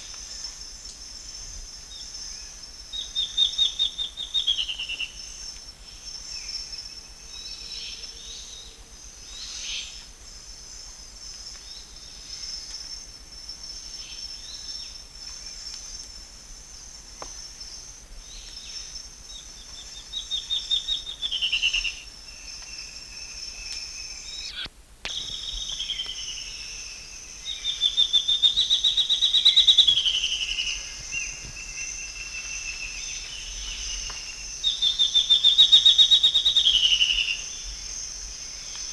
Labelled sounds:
Rufous-faced Antbird (Myrmelastes rufifacies)
- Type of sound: song